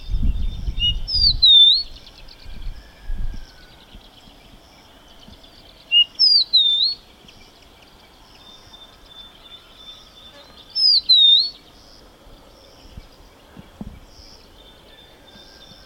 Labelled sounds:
Rufous-naped Lark (Mirafra africana)
- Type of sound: call